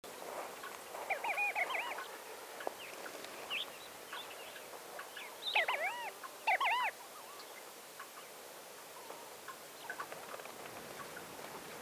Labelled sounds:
Namaqua Sandgrouse (Pterocles namaqua)
- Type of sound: call
- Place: Koa Dunes (near Aggeneys), Namakwa, Northern Cape, South Africa
- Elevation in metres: 850
- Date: 2019-10-25 07:57